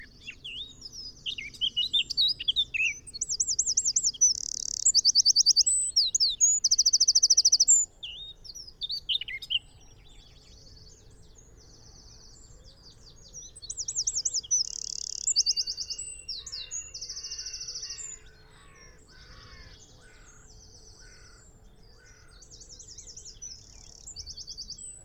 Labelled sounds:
Eurasian Blackcap (Sylvia atricapilla)
- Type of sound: song
- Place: Ryedale District (near West Lutton), North Yorkshire, England, United Kingdom
- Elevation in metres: 100
- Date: 2017-04-28 07:59